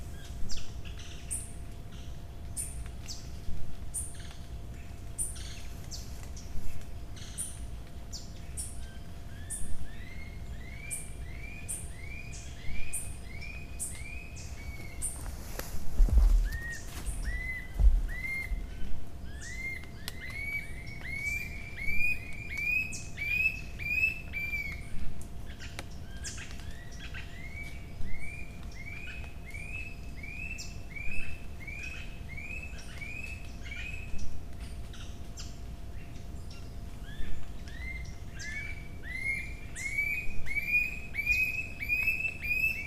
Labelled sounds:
Grey-hooded Attila (Attila rufus)
- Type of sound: song